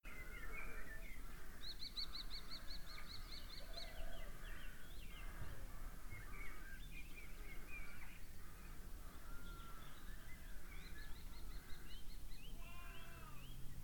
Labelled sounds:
Common Kestrel (Falco tinnunculus)
- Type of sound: call
- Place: Great Britain (near Fordon), East Riding of Yorkshire, England, United Kingdom
- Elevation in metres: 80
- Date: 2021-04-26 20:00